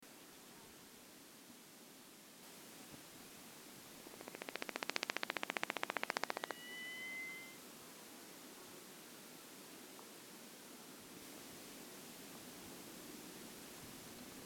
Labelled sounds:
Eastern Clapper Lark (Mirafra fasciolata)
- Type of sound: song
- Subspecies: fasciolata
- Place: Pixley Ka Seme Local Municipality, Eastvaal District Council, Mpumalanga, South Africa
- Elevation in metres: 1800
- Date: 2019-11-04 10:56